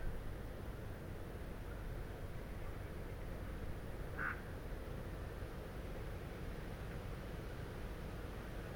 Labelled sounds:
Little Egret (Egretta garzetta)
- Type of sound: nocturnal flight call
- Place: Bodegraven, Bodegraven-Reeuwijk, Zuid-Holland, Netherlands
- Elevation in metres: 0
- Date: 2020-06-11 03:32